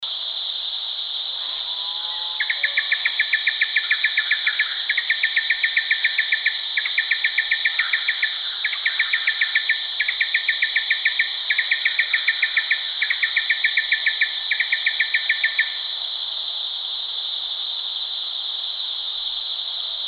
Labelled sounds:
Moustached Tinkerbird (Pogoniulus leucomystax)
- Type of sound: song
- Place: Amani Mountain Reserve, Tanga, Tanzania
- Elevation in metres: 1100
- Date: 1999-09-11 09:05
- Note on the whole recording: Kind ID help by James Bradley acknowledged